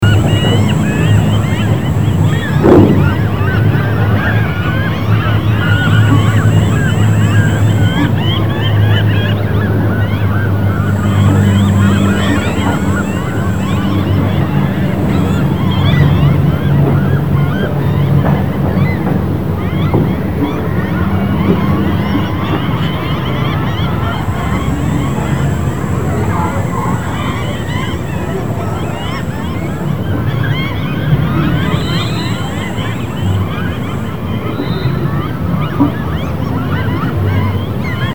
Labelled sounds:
Franklin's Gull (Leucophaeus pipixcan)
- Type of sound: flight call
- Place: Col. Jardines de Selsut, Ilopango, San Salvador, El Salvador
- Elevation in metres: 650
- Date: 2016-04-29 09:00
- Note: 400 individuos (núm. apróx.), se les observó con comportamiento migratorio volando con rumbo SE-NNO volando alto, varias veces pausaban su trayecto para elevarse más en las termales, una constante vocalización de los individuos